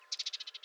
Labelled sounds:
Melodious Warbler (Hippolais polyglotta)
- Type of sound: call, rattle
- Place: Chavenay, Yvelines, Île-de-France, France
- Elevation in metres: 130
- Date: 2020-05-08 09:00